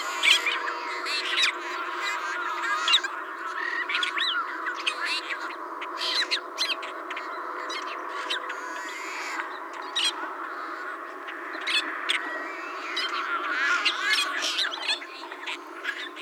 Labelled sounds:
Tricolored Blackbird (Agelaius tricolor)